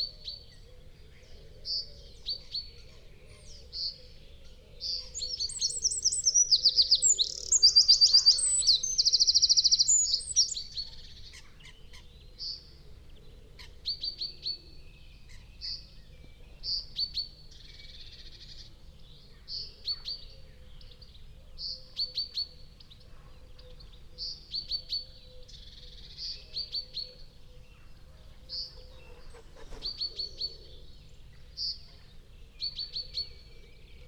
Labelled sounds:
Eurasian Wren (Troglodytes troglodytes)
- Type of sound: song